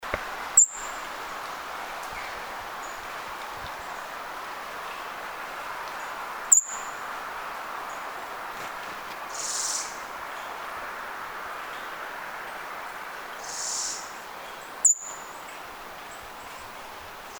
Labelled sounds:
Yellowish Flycatcher (Empidonax flavescens)
- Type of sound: call
- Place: Distrito Central, Departamento de Francisco Morazán, Honduras
- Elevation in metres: 1900
- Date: 2020-03-15 07:00
- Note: Grabado con Olympus LS P4 sin micrófono externo en el sendero Granadillas